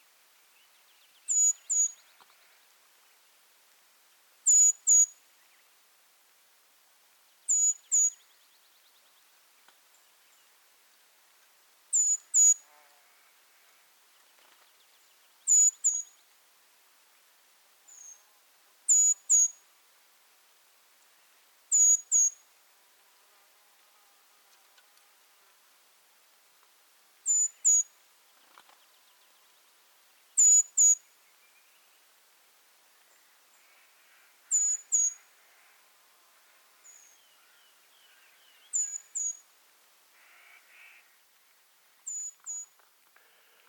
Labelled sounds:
Brown Creeper (Certhia americana)
- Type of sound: call